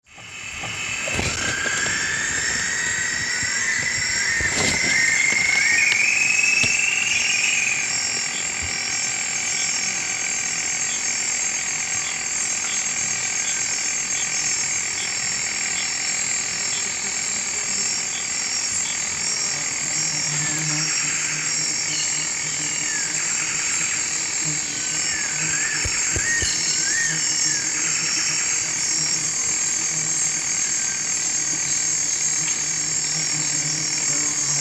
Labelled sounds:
Cinnamon-rumped Foliage-gleaner (Philydor pyrrhodes)
- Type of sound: song, alarm trill
- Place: Pastaza: Churunalpi, 5 km N Canelos, Ecuador
- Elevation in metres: 600
- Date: 1996-09-10 18:00